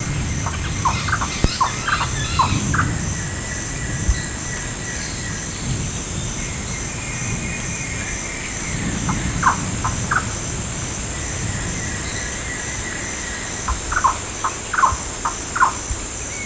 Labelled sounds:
Manu Antbird (Cercomacra manu)
- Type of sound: call
- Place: Pantiacolla Lodge, Manu, Madre de Dios, Peru
- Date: 2001-10-10
- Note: series of calling. Habitat: Evergreen lowland forest, Seasonally flooded forest. Ref: PC12B605